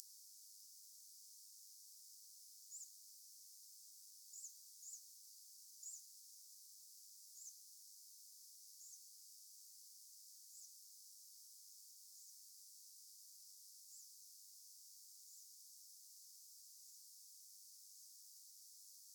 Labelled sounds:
Hawfinch (Coccothraustes coccothraustes)
- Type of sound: nocturnal flight call
- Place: Maresme (near El Masnou), Barcelona, Catalunya, Spain
- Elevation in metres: 40
- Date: 2021-10-12 04:11